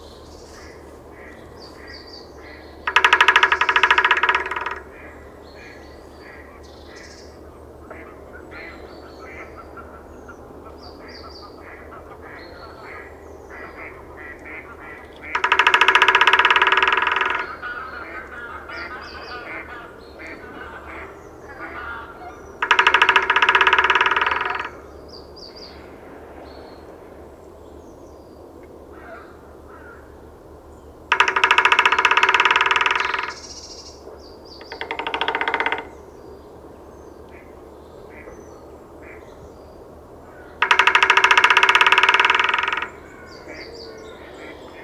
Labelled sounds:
White-backed Woodpecker (Dendrocopos leucotos)
- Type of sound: drumming